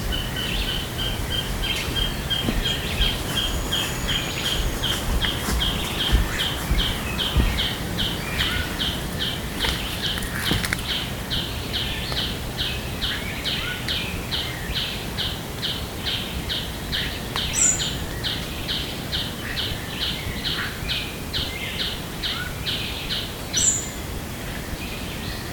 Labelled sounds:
Planalto Tapaculo (Scytalopus pachecoi)
- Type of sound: song
- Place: PP Urugua-i, Misiones, Argentina
- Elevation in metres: 320
- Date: 2018-12-03 07:00
- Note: Gracias Leandro Castillo (Jardin de los Picaflores) por ayudarme a reconocer la especie